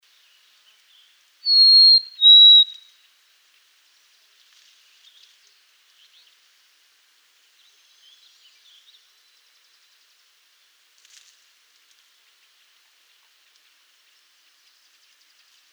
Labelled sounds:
White-throated Sparrow (Zonotrichia albicollis)
- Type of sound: song
- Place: Luyben Mainline Access Road, Liard Highway, British Columbia, Canada
- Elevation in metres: 500
- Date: 2014-06-15 16:44
- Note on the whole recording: 2nd recording of this individual; singing from several meters up in a small tree